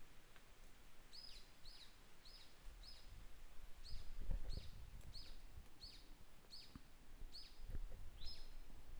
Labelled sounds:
Golden-crowned Flycatcher (Myiodynastes chrysocephalus)
- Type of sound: call
- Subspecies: minor
- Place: Sector La Escondida, Reserva Geobotánica Pululahua, Ecuador
- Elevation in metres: 2100
- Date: 2016-10-06 08:30